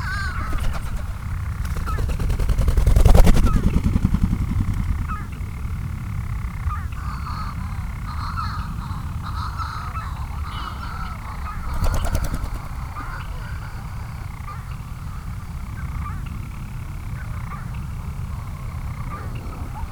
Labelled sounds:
Manx Shearwater (Puffinus puffinus)